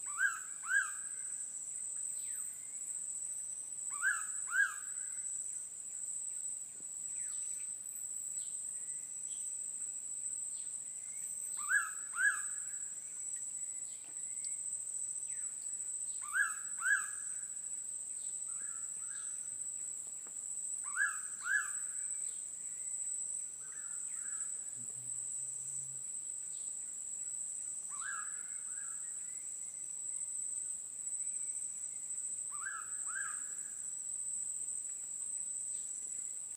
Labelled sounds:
Mangrove Pitta (Pitta megarhyncha)
- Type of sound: song
- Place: Supati, Sundarbans, Khulna Division, Bangladesh
- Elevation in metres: 10
- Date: 2013-07-27 09:30